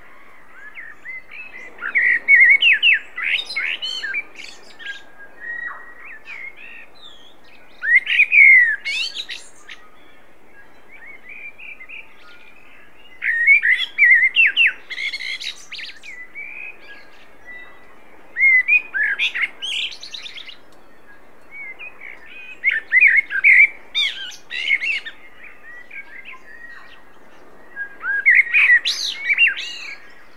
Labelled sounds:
Common Blackbird (Turdus merula)
- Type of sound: song